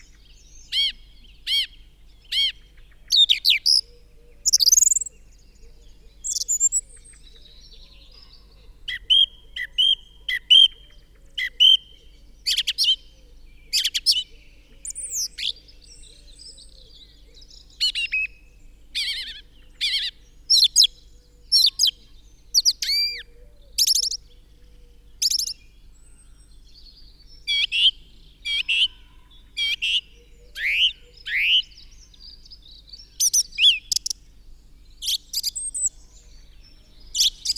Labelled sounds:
Song Thrush (Turdus philomelos)
- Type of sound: song